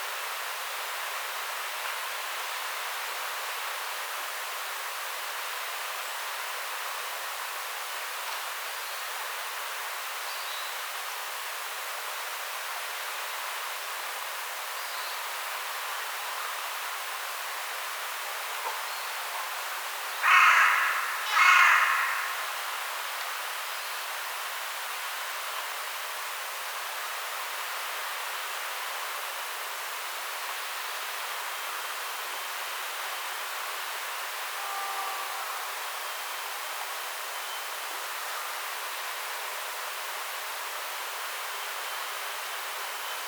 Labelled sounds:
Carrion Crow (Corvus corone)
- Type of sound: call